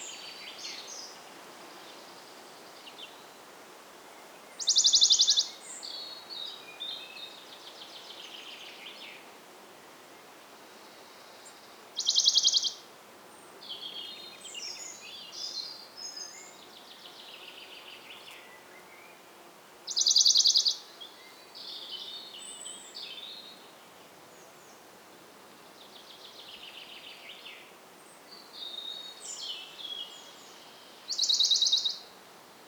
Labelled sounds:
Western Bonelli's Warbler (Phylloscopus bonelli)
- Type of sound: song